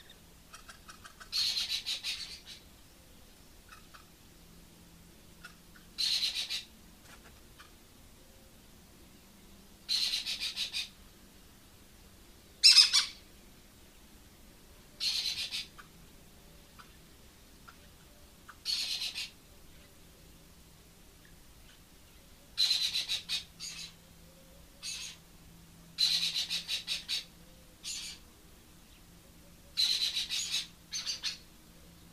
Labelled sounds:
Lesser Kestrel (Falco naumanni)